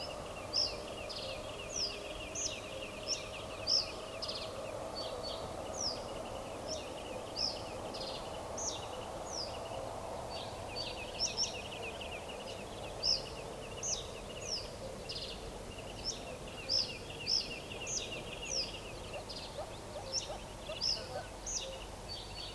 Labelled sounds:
Common Reed Bunting (Emberiza schoeniclus)
- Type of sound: song